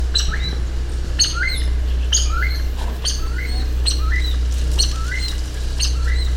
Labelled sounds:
Groove-billed Ani (Crotophaga sulcirostris)
- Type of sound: song
- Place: Tulum, Quintana Roo, Mexico
- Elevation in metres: 10
- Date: 2018-08-02 12:30